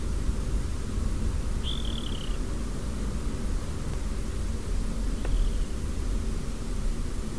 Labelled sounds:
Water Rail (Rallus aquaticus)
- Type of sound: nocturnal flight call
- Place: Home, Highland Council, Scotland, United Kingdom
- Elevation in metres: 70
- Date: 2020-05-19 01:30